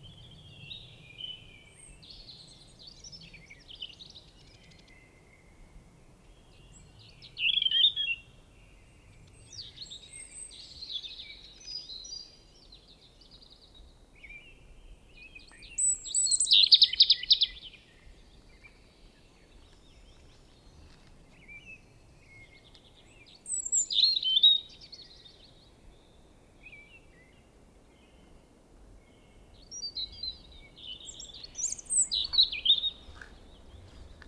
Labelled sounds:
European Robin (Erithacus rubecula)
- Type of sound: song